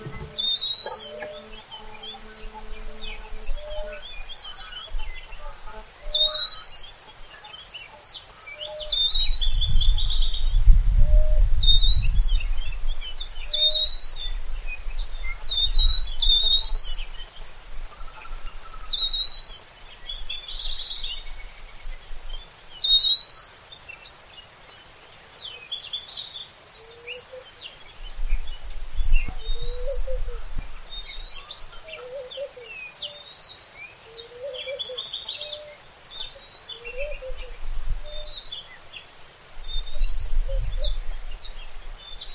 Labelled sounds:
Black-faced Waxbill (Brunhilda erythronotos)
- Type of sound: song
- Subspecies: erythronotos
- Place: Borakalalo NP, North West, South Africa
- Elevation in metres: 1000
- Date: 2016-04-27 11:45